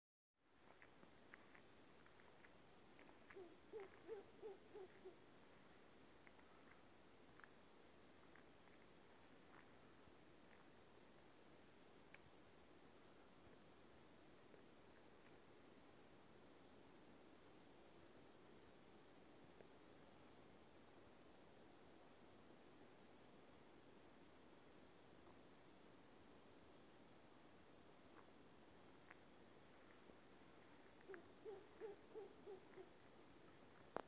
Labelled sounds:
Mottled Owl (Strix virgata)
- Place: Puerto Iguazú, Iguazú, Misiones, Argentina
- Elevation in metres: 170
- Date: 2019-07-17 23:30